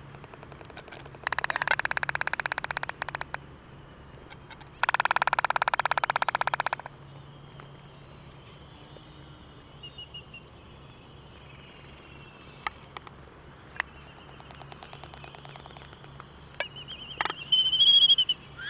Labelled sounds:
Laysan Albatross (Phoebastria immutabilis)